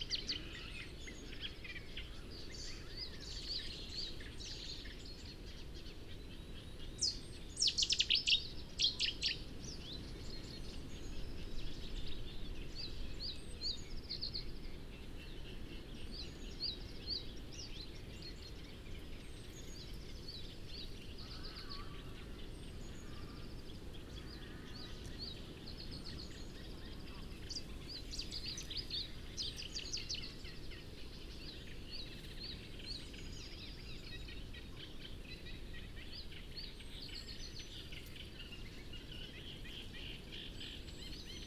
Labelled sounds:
Cetti's Warbler (Cettia cetti)
- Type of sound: song